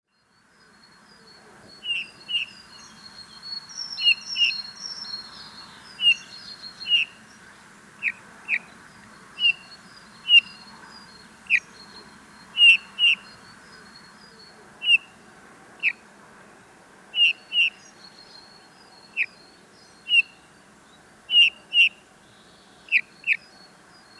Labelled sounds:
Eurasian Bullfinch (Pyrrhula pyrrhula)
- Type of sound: song
- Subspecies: pyrrhula
- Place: Hulsig, Skagen, Frederikshavn Municipality, North Denmark Region, Denmark
- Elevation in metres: 10
- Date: 2019-02-15 16:00
- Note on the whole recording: Sub-song from top of a high Sitka spruce. Female-coloured bird